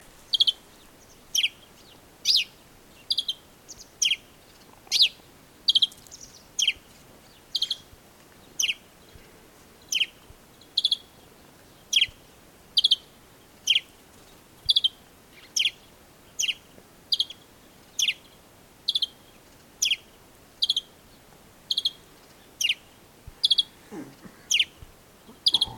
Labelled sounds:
Desert Sparrow (Passer simplex)
- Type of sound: call, song
- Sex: male
- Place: Erg Chebbi, Morocco
- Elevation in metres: 750
- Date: 2013-02-07 08:00